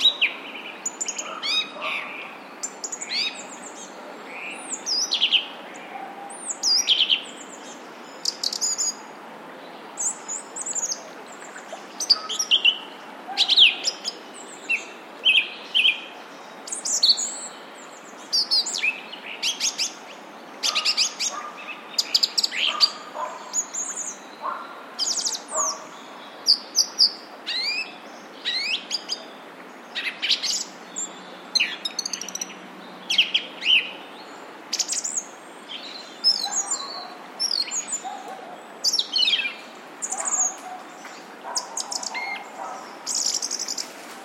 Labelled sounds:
Song Thrush (Turdus philomelos)
- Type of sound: song